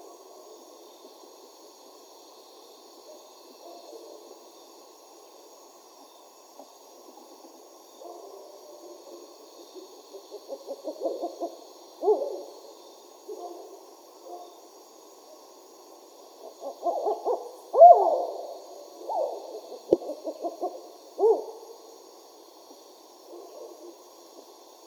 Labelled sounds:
Black-and-white Owl (Strix nigrolineata)
- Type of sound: song